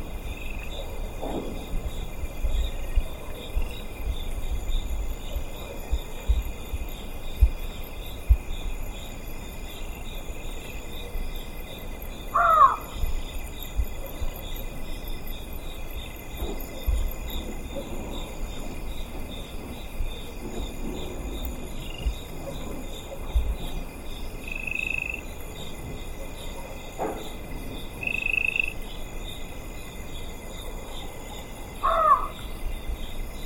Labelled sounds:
Giant Scops Owl (Otus gurneyi)
- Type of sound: call